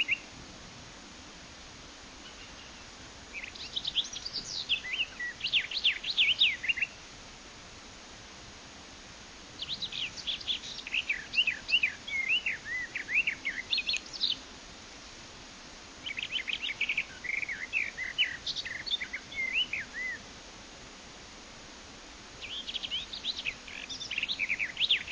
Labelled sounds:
Garden Warbler (Sylvia borin)
- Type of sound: song